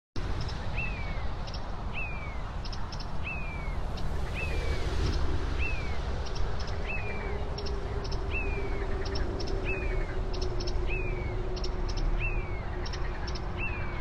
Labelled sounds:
Blyth's Reed Warbler (Acrocephalus dumetorum)
- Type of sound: song
- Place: Waddinxveen, Waddinxveen, Zuid-Holland, Netherlands
- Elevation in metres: 0
- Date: 2021-06-16 05:15